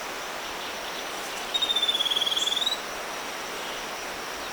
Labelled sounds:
Rufous-capped Antthrush (Formicarius colma)
- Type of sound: song
- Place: Ilhabela, São Paulo, Brazil
- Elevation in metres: 190
- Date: 2013-12-18 10:30